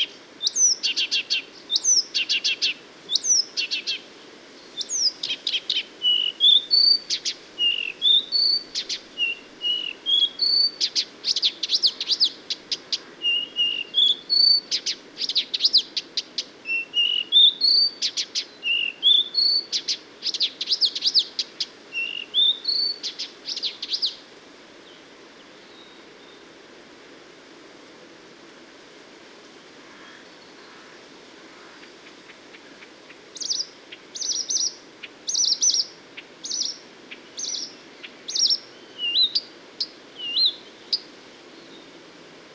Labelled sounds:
Blyth's Reed Warbler (Acrocephalus dumetorum)
- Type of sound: song